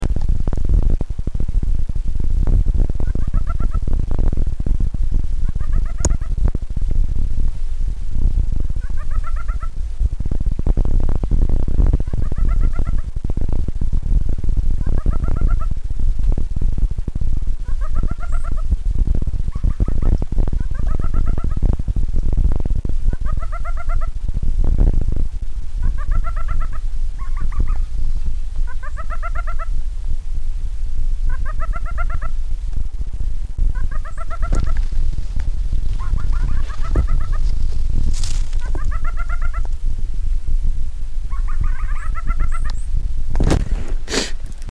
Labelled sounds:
Utcubamba Tapaculo (Scytalopus intermedius)
- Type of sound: song
- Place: Abra Barro Negro, Amazonas, Peru
- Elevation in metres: 3400
- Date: 2005-08-21 18:00
- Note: Another call on the recording might be from the same species but not seen